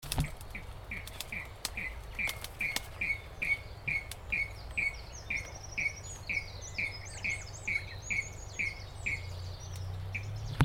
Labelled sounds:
Brown-cheeked Rail (Rallus indicus)
- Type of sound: song
- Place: selo Gornoye, ostrov Iturup, Sakhalinskaya oblast', Russian Federation
- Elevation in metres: 70
- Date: 2017-06-01 08:00